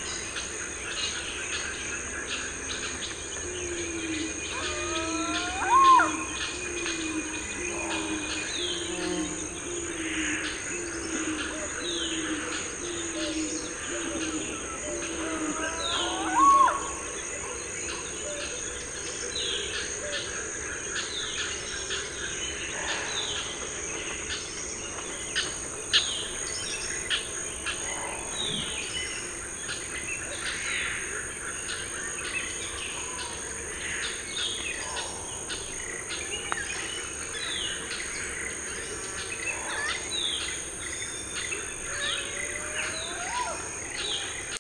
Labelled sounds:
White-crested Hornbill (Horizocerus albocristatus)
- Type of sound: calls